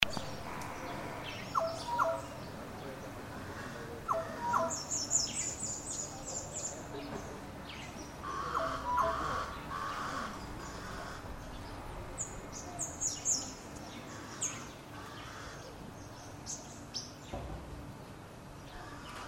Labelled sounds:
Tropical Boubou (Laniarius major)
- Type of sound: call
- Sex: female, male
- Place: Bujumbura, Buterere, Bujumbura Mairie, Burundi
- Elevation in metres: 800
- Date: 2013-04-17 10:30
- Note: In Hotel grounds